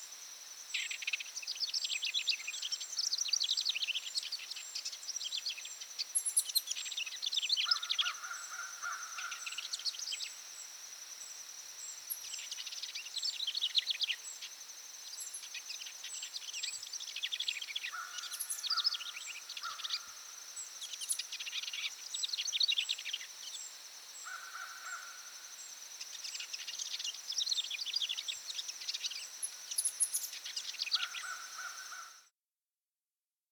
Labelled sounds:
House Wren (Troglodytes aedon)
- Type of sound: song